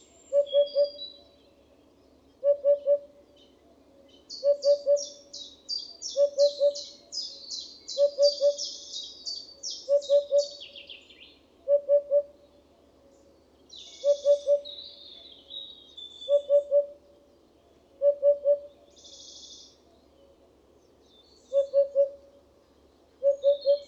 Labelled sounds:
Eurasian Hoopoe (Upupa epops)